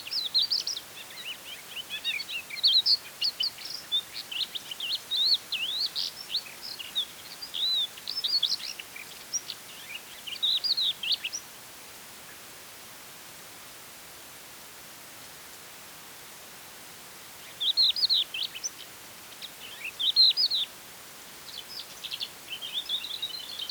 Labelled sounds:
Thekla's Lark (Galerida theklae)